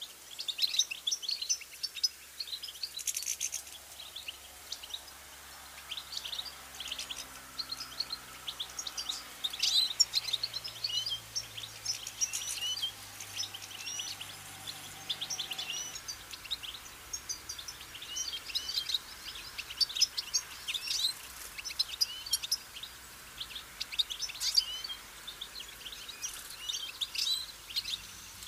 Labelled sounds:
European Goldfinch (Carduelis carduelis)